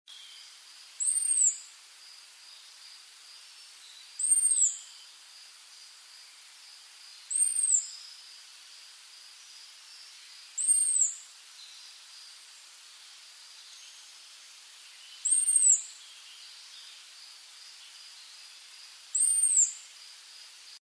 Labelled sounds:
American Robin (Turdus migratorius)
- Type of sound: "hawk" alarm
- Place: Palmyra, NJ, United States
- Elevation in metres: 0
- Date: 2006-05-25 09:00